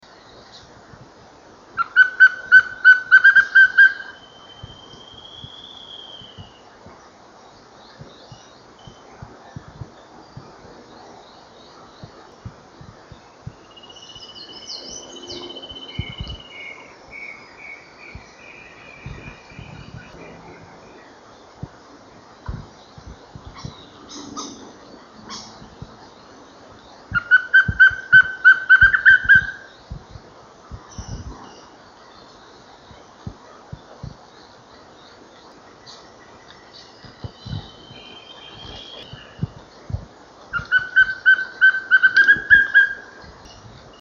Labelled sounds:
Wing-barred Piprites (Piprites chloris)
- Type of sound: song
- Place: Parque Provincial Uruguaí, Andresito, Misiones, Argentina
- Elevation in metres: 260
- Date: 2002-08-07 09:00